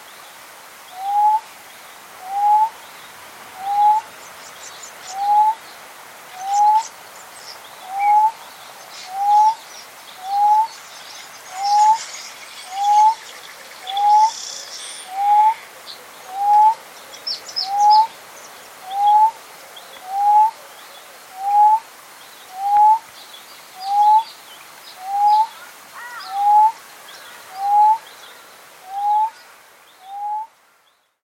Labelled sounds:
Red-chested Flufftail (Sarothrura rufa)
- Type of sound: song